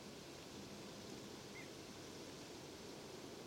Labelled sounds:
Little Bittern (Ixobrychus minutus)
- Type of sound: call, flight call, nocturnal flight call
- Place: Sainte-Feyre, Creuse, Nouvelle-Aquitaine, France
- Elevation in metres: 440
- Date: 2020-07-26 03:07